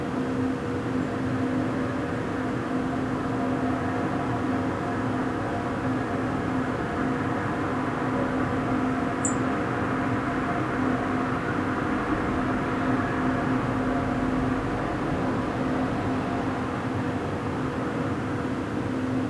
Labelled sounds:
Song Thrush (Turdus philomelos)
- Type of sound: flight call, nocturnal flight call
- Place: Castelnau-le-Lez, Hérault, Occitanie, France
- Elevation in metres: 40
- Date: 2020-03-31 04:00